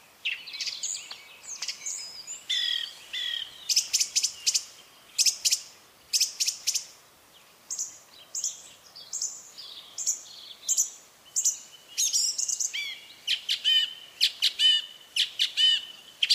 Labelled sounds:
Song Thrush (Turdus philomelos)
- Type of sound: song